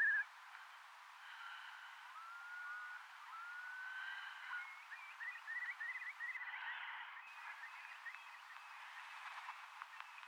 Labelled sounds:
Eurasian Curlew (Numenius arquata)